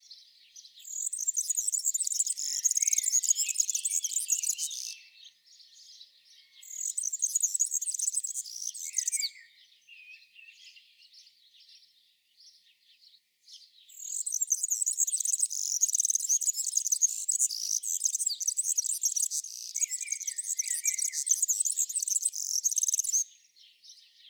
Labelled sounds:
European Serin (Serinus serinus)
- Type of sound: song
- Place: Cartigny, Genève, Canton of Geneva, Switzerland
- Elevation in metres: 440
- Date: 2013-06-01 10:30